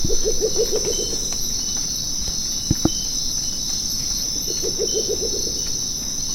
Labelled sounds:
Band-bellied Owl (Pulsatrix melanota)
- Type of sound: song
- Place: Reserva Natural La Isla Escondida, Orito, Putumayo, Colombia
- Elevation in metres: 850
- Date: 2020-01-17 19:30